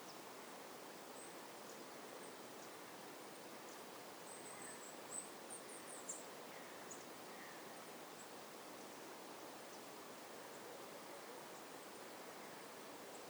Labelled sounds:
Marsh Tit (Poecile palustris)
- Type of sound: call